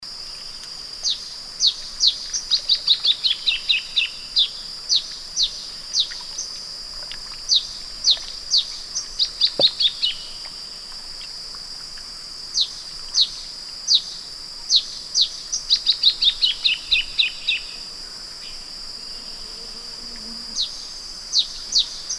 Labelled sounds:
Southern Yellowthroat (Geothlypis velata)
- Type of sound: canto
- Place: PE Intervales, Ribeirao Grande-SP, São Paulo, Brazil
- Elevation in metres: 950
- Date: 2017-03-23 17:40
- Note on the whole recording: remarks:Macho adulto; habitat:Mata Atlântica - altitude; recorder:Sony PCM-M10; microphone:Sennheiser ME-066; volume setting:6.; weather:Ensolarado